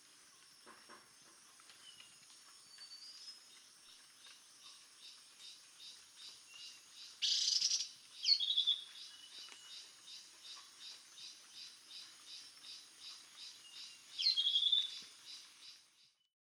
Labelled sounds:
Grey-throated Babbler (Stachyris nigriceps)